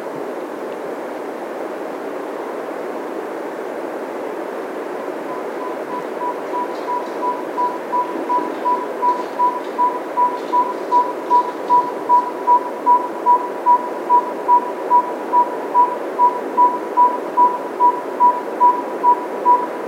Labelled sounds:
Northern Saw-whet Owl (Aegolius acadicus)
- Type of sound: song